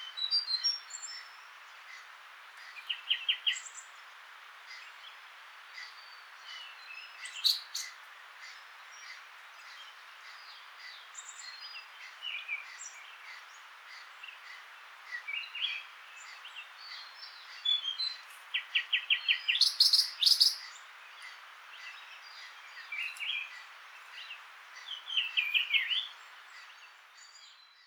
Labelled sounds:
Brown-cheeked Fulvetta (Alcippe poioicephala)